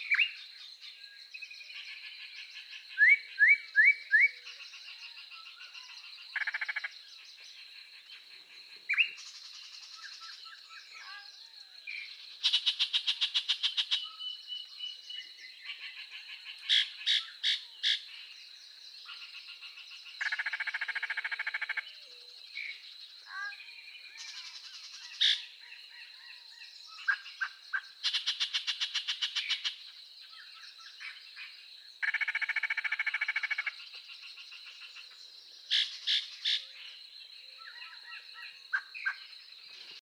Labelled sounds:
Yellow-breasted Chat (Icteria virens)
- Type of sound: dawn song